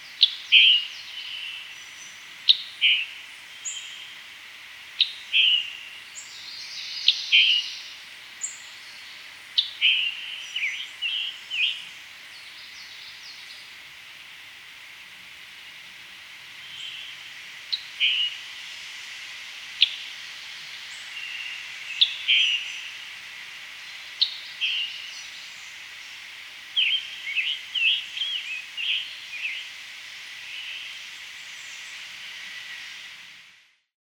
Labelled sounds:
Scarlet Tanager (Piranga olivacea)